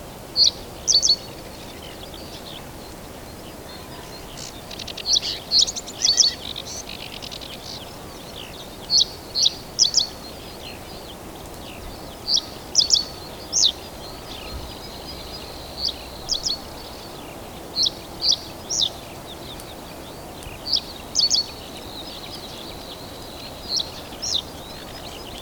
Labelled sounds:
Common Reed Bunting (Emberiza schoeniclus)
- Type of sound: song